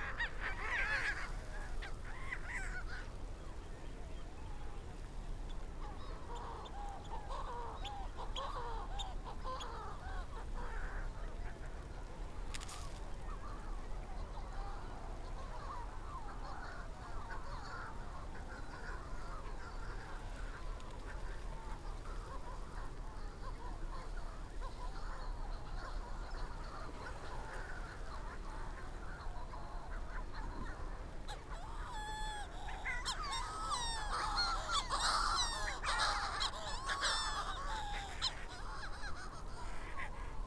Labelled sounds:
Manx Shearwater (Puffinus puffinus)
- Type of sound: call